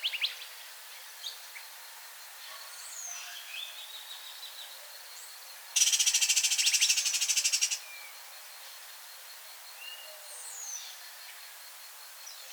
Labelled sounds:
Streak-backed Oriole (Icterus pustulatus)
- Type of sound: call